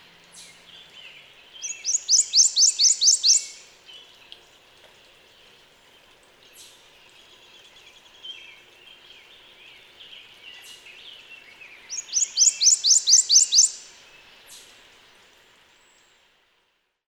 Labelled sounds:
Prothonotary Warbler (Protonotaria citrea)